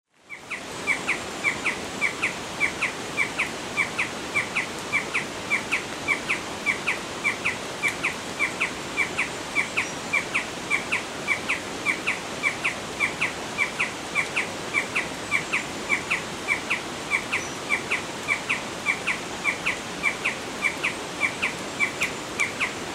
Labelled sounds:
Long-tailed Tapaculo (Scytalopus micropterus)
- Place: Filo del Hambre, Trampolín de las Aves. Mocoa, Putumayo, Colombia
- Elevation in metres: 2200
- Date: 2021-12-17 10:00